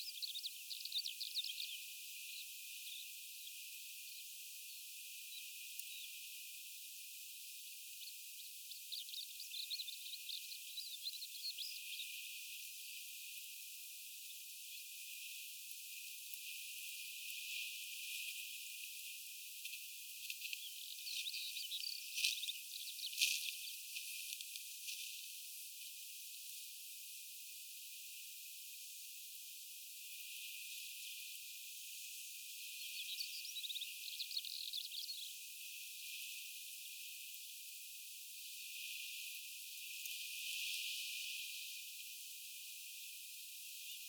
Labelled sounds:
Greater Short-toed Lark (Calandrella brachydactyla)
- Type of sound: song